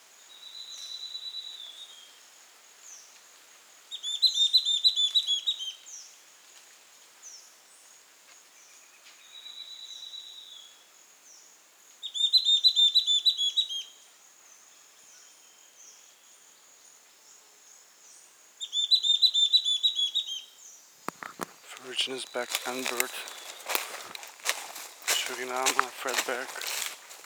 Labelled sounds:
Ferruginous-backed Antbird (Myrmoderus ferrugineus)